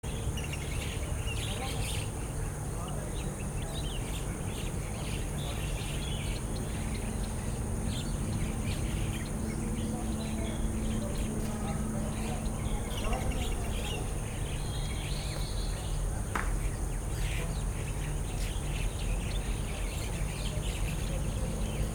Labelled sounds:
Jungle Myna (Acridotheres fuscus)
- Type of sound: call
- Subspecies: mahrattensis
- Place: Bardez (near Calangute), North Goa, Goa, India
- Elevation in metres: 10
- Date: 2014-11-12 12:30